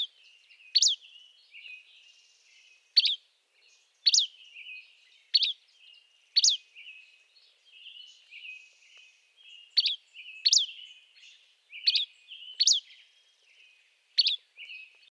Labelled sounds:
Buff-breasted Flycatcher (Empidonax fulvifrons)